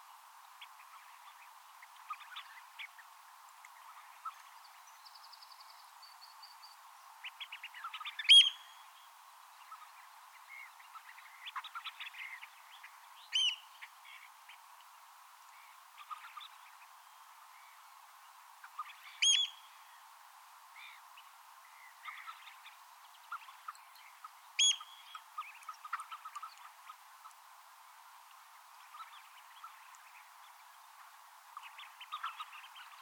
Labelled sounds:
Eurasian Oystercatcher (Haematopus ostralegus)
- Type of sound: flight call